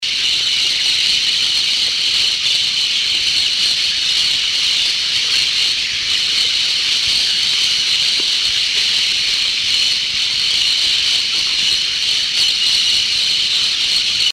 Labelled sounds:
Cobalt-winged Parakeet (Brotogeris cyanoptera)
- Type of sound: call
- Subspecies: cyanoptera
- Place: Orellana: Añangu, s-bank Río Napo, Ecuador
- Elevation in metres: 220
- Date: 1992-01-23 10:20